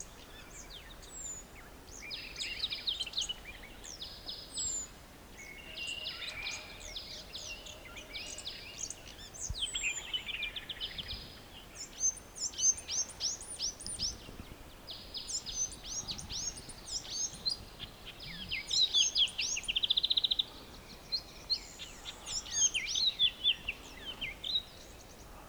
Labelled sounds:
Chestnut-vented Warbler (Curruca subcoerulea)
- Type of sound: call